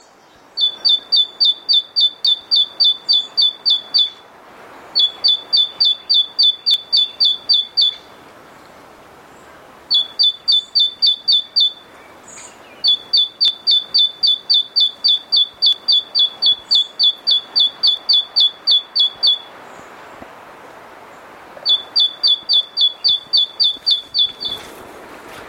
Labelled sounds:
Great Tit (Parus major)
- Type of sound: song
- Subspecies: newtoni
- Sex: male
- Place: Holy Vale, St Mary's, Isles of Scilly, England, United Kingdom
- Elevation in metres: 10
- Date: 2013-02-03 13:41
- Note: Simple, single-note song